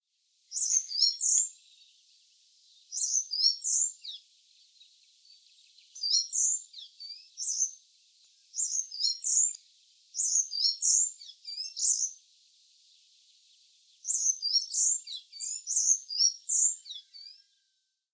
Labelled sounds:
Fiscal Flycatcher (Melaenornis silens)
- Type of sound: call
- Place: Lichtenburg, Ngaka Modiri Molema, North West, South Africa
- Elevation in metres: 1500
- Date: 2019-06-17 06:30